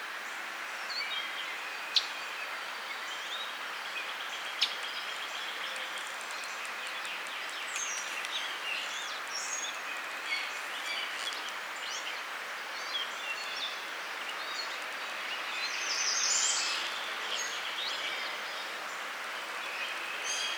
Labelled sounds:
Scarlet Tanager (Piranga olivacea)
- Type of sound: call